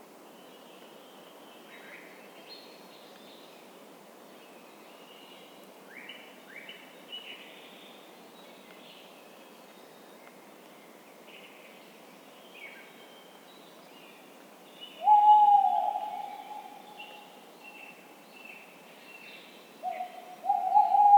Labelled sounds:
Tawny Owl (Strix aluco)
- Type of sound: song